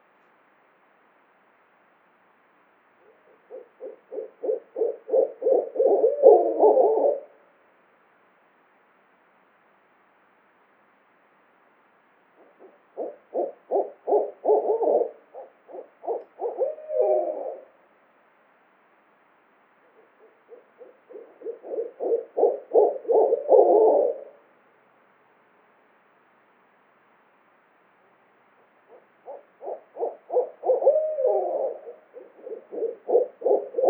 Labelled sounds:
Barred Owl (Strix varia)
- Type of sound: song